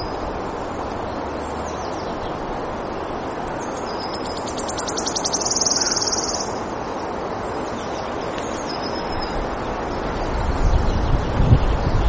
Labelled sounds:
Wood Warbler (Phylloscopus sibilatrix)
- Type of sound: song